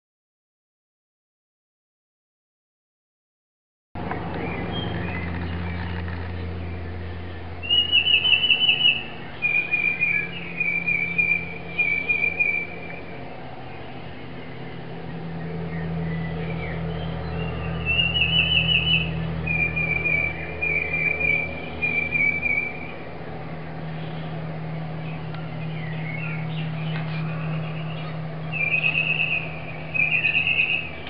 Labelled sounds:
Noisy Miner (Manorina melanocephala)
- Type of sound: call
- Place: Carrum Downs, Victoria, Australia
- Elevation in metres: 20
- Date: 2015-11-14 05:30
- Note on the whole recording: Possibly Noisy Miner dawn call . It s in 3 distinct parts with arts 1 and 2 repeated more often. starts at break of dawn and finishes at dawn . Never heard before in 30 years until this year despite largish colony of Noisy Miners in the area